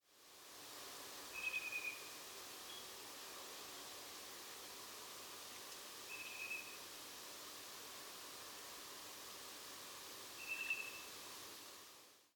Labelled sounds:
Eurasian Whimbrel (Numenius phaeopus)
- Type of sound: nocturnal flight call
- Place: Norwich, Norfolk, England, United Kingdom
- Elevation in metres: 10
- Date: 2021-07-19 03:50